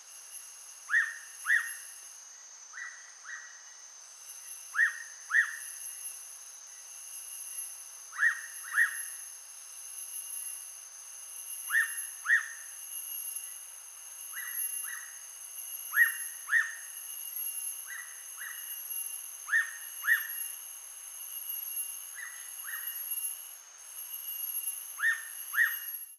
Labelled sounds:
Hooded Pitta (Pitta sordida)
- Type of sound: song